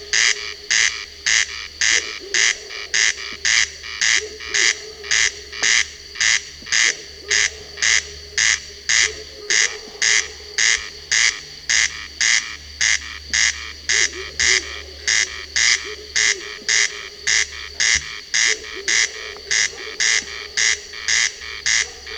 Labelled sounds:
Corn Crake (Crex crex)
- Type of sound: song